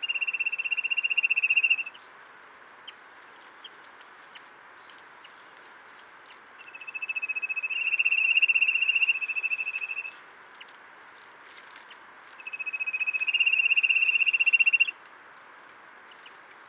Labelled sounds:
Corsican Nuthatch (Sitta whiteheadi)